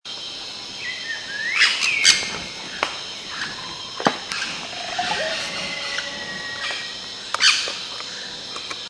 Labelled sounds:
Crimson-bellied Parakeet (Pyrrhura perlata)
- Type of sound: call
- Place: Novo Progresso, Pará, Brazil
- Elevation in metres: 100
- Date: 2008-09-26 08:00